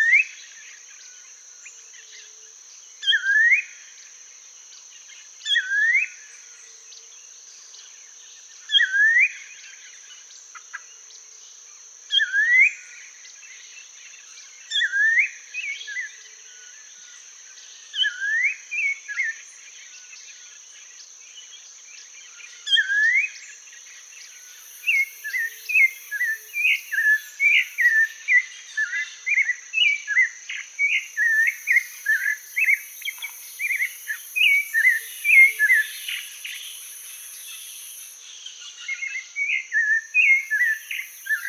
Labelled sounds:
Clay-colored Thrush (Turdus grayi)